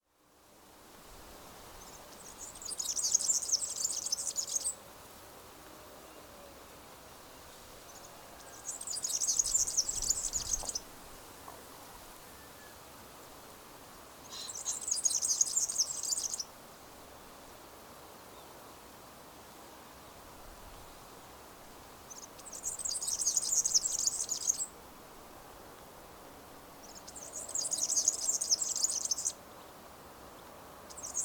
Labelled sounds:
European Serin (Serinus serinus)
- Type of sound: song
- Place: Sentina Natural Regional Reserve, San Benedetto del Tronto, AP, Italy
- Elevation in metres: 0
- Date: 2016-05-24 14:30
- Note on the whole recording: Singing from an olive tree